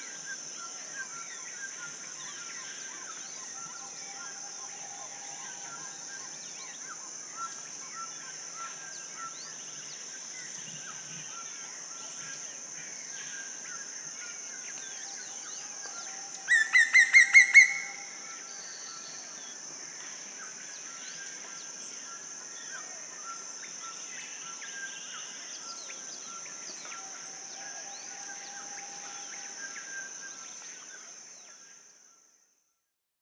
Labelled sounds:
Ringed Woodpecker (Celeus torquatus)
- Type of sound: song